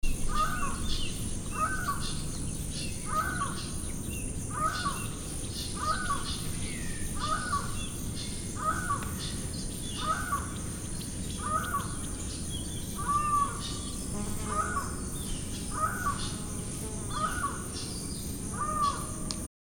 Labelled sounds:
Congo Serpent Eagle (Circaetus spectabilis)
- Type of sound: call
- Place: Parc National de la Forêt du Banco, Abidjan, Ivory Coast
- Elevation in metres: 20
- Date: 2021-03-10 00:00